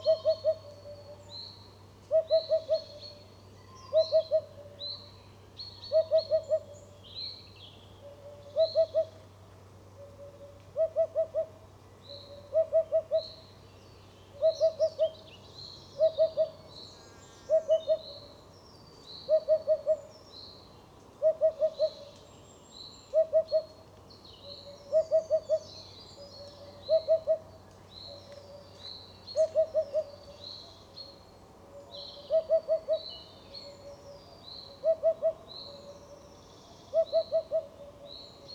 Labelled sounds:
Eurasian Hoopoe (Upupa epops)
- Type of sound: song